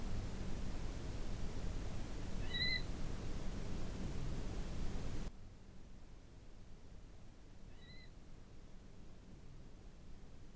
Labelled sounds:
Little Grebe (Tachybaptus ruficollis)
- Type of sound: call, flight call, nocturnal flight call
- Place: Stiens, Leeuwarden, Friesland, Netherlands
- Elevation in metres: 0
- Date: 2022-04-23 02:59
- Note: Zoom H5 recording, first halve noise reduction and amplification, second halve unedited. Twice the same sound